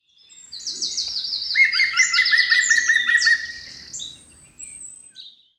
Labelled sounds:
European Green Woodpecker (Picus viridis)
- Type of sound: song
- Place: Maldon District (near Tolleshunt D'Arcy), Essex, England, United Kingdom
- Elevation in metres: 10
- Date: 2016-04-03 18:00